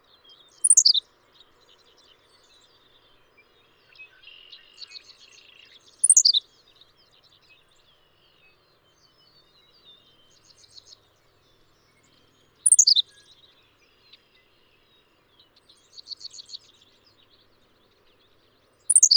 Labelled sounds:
Henslow's Sparrow (Centronyx henslowii)
- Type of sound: song